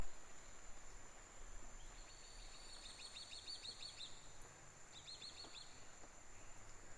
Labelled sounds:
Swallow-tailed Kite (Elanoides forficatus)
- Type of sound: call
- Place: Iwokrama forest, Atta Harpy Eagle nest trail, Guyana
- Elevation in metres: 100
- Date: 2010-03-16 15:40